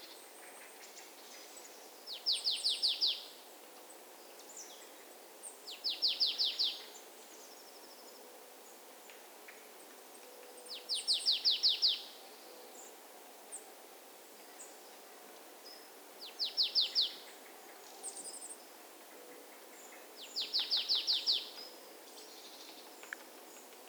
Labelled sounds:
Marsh Tit (Poecile palustris)
- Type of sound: song